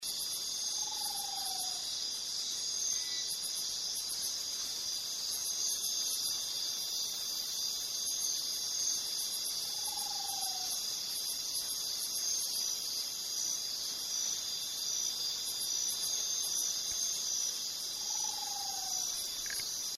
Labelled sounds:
Choco Screech Owl (Megascops centralis)
- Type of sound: song
- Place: Esmeraldas, Ecuador
- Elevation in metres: 240
- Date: 2012-12-16 22:00